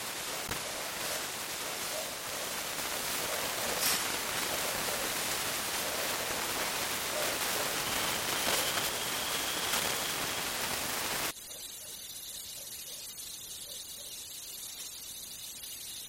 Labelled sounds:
White-crowned Hornbill (Berenicornis comatus)
- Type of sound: call, song
- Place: Borneo Rainforest Lodge, Danum Valley, Sabah, Borneo, Malaysia
- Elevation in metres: 170
- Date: 2015-04-17 10:30